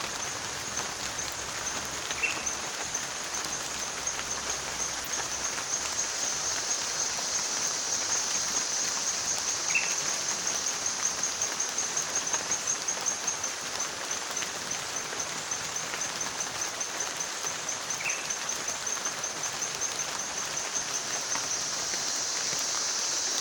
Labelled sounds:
Black-faced Antthrush (Formicarius analis)
- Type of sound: song
- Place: Plantation Road, Panama Province, Panama
- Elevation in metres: 170
- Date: 2020-06-16 09:03
- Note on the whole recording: During a light rain